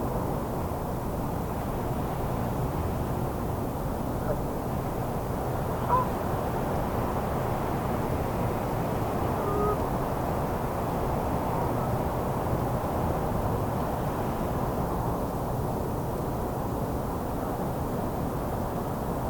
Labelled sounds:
Canada Goose (Branta canadensis)